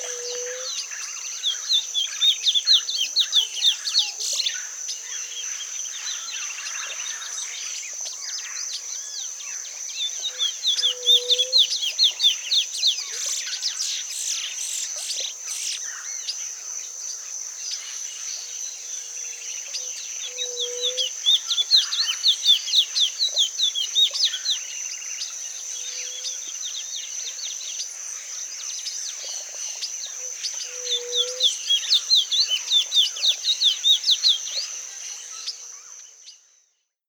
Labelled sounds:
Chestnut-bellied Seed Finch (Sporophila angolensis)
- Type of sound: song
- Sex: male
- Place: Reserva Natural Palmarí, Rio Javarí, AM, Brazil
- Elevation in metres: 80
- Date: 2018-09-20 08:00